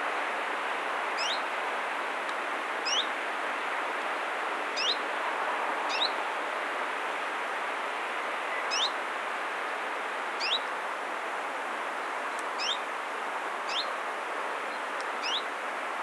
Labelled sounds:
Common Chiffchaff (Phylloscopus collybita)
- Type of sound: call